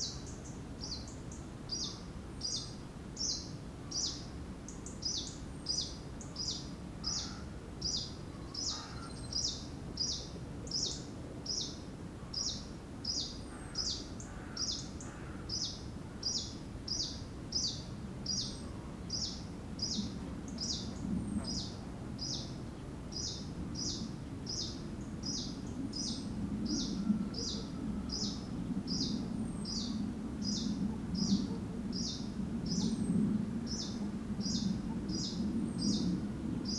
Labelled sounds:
Greenish Warbler (Phylloscopus trochiloides)
- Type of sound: call